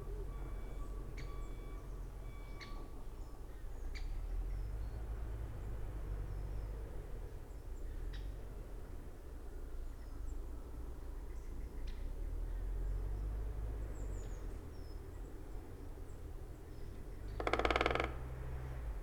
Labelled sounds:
Great Spotted Woodpecker (Dendrocopos major)
- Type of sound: drumming